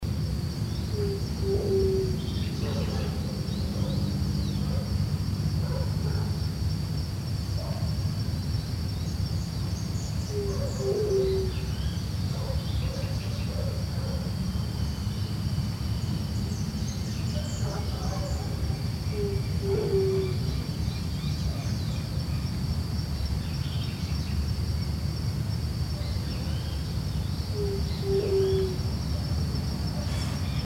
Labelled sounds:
White-tipped Dove (Leptotila verreauxi)
- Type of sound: song
- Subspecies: chalcauchenia
- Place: Salta: Vaqueros, 12 km N Salta, Argentina
- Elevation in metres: 1290
- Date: 2017-01-31 08:56
- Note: Garden